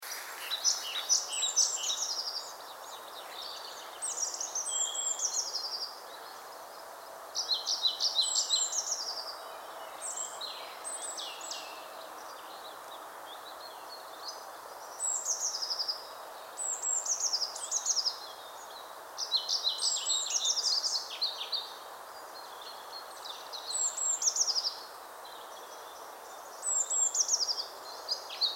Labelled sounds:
European Pied Flycatcher (Ficedula hypoleuca)
- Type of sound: song
- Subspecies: hypoleuca
- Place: Kikvaartsbosch near Kootwijkerveen, Gelderland, Netherlands
- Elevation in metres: 50
- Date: 2016-04-18 09:23